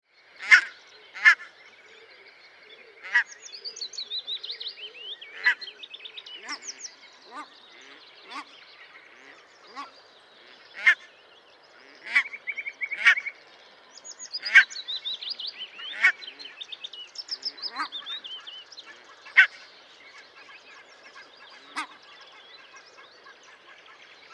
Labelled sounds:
Barnacle Goose (Branta leucopsis)
- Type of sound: anxiety call
- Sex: female, male
- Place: Stora Karlsö, Gotland, Sweden
- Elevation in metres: 30
- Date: 2019-06-05 04:43